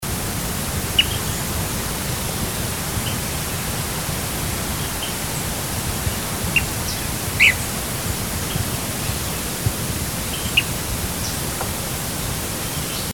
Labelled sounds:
Small-billed Elaenia (Elaenia parvirostris)
- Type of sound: call
- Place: Salta: Quebrada de la Horqueta 2, Argentina
- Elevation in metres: 1220
- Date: 2017-11-18 09:57